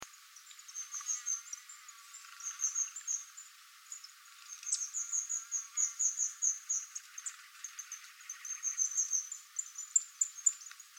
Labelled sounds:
Black-throated Sparrow (Amphispiza bilineata)
- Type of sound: call
- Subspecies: deserticola
- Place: Maricopa County, Arizona, United States
- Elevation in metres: 600
- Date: 2019-09-14 08:18